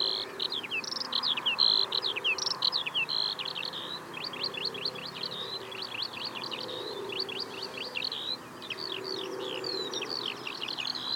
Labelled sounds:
Eurasian Skylark (Alauda arvensis)
- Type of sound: song